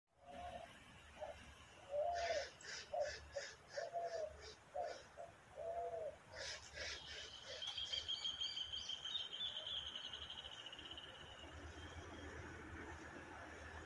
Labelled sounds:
Turkey Vulture (Cathartes aura)
- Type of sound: furnarius rufus, patagienas maculosa
- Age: adult
- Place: Ubajay, Colón Department, Entre Rios, Argentina
- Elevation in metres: 30
- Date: 2022-06-15 09:00